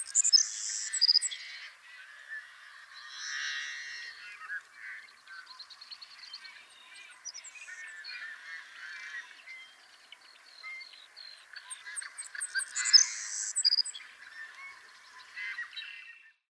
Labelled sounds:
Savannah Sparrow (Passerculus sandwichensis)
- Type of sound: song